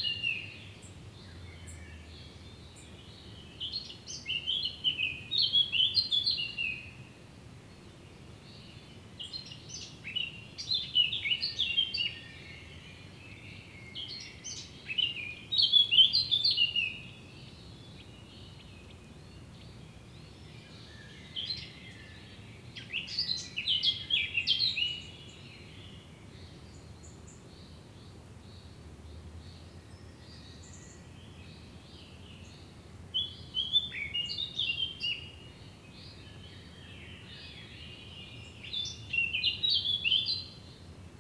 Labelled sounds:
Eurasian Blackcap (Sylvia atricapilla)
- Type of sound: song